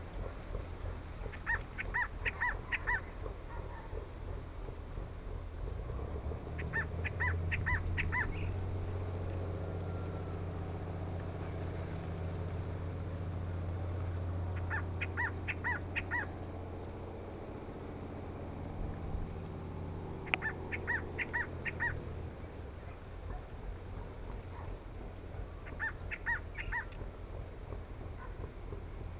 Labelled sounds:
Rio Branco Antbird (Cercomacra carbonaria)
- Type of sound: song
- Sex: male
- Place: right bank of Rio Uraricuera just south of RR-319 ferry crossing, Roraima, Brazil
- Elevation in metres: 70
- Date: 2013-02-03 07:25
- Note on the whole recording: Distance to mic. 3.5m. Natural song of male singing from top of scrubby grass clump in heavily degraded gallery forest. Vehicle and boat noise. Same individual later recorded after playback (XC122869) but different indivdual to XC122868